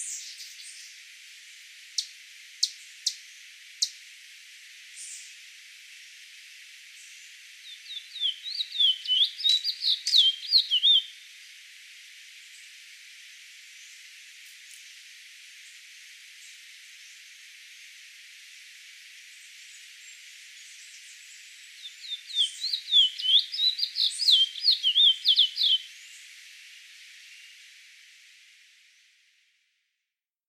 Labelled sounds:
Chestnut-bellied Seed Finch (Sporophila angolensis)
- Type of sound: song